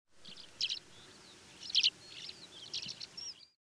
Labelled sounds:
Somali Short-toed Lark (Alaudala somalica)
- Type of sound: flight call
- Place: Liben plain, Ethiopia
- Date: 2015-12-13 8:30